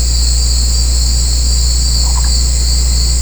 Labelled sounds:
Black-billed Cuckoo (Coccyzus erythropthalmus)
- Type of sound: nocturnal flight call
- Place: Skippack Township (near Collegeville), Montgomery County, Pennsylvania, United States
- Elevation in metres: 60
- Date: 2023-07-31 02:00
- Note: Chortle call